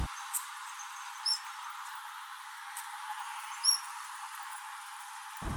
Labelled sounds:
Giant Hummingbird (Patagona gigas)
- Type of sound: call
- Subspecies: peruviana
- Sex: male
- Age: adult
- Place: Colegio Inmaculada (muro hacia González Suarez), Metropolitan District of Quito, Pichincha, Ecuador
- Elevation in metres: 2800
- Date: 2024-01-03 17:53
- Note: Recorded with phone's microphone and SongMeter app. Noise reduction and spectral delete applied. Noise of the city (cars, mainly)